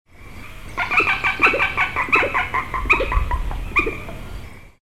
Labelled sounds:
Spot-flanked Gallinule (Porphyriops melanops)
- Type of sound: song
- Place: Saladillo-La Rinconada, Buenos Aires, Argentina
- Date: 2001-10-18